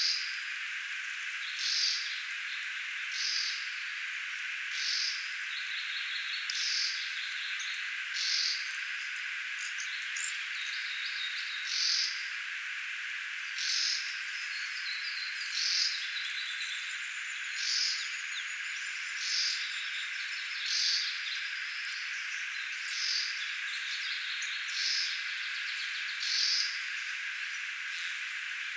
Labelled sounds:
Taiga Flycatcher (Ficedula albicilla)
- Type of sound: call